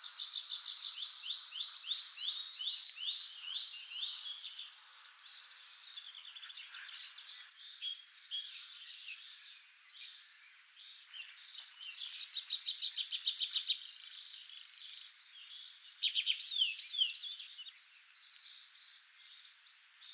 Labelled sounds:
Tree Pipit (Anthus trivialis)
- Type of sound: song